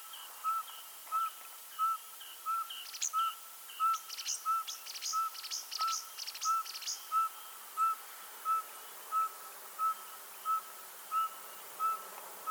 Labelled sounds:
Yungas Pygmy Owl (Glaucidium bolivianum)
- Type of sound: song